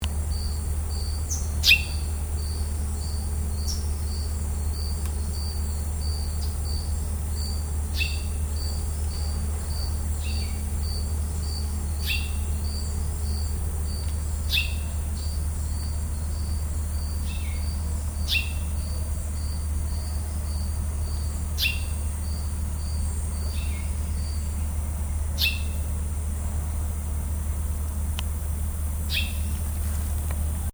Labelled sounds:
Spotted Fantail (Rhipidura perlata)
- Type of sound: call
- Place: Borneo Rainforest Lodge, Danum Valley, Sabah, Borneo, Malaysia
- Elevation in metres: 150
- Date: 2014-04-25 17:30
- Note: No modifications made to recording. Two birds close together along edge of woodland trail, apparently agitated by my presence